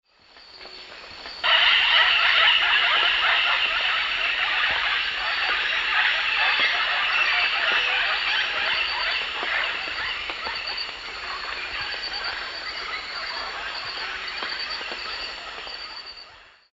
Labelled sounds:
Red-lored Amazon (Amazona autumnalis)
- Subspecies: salvini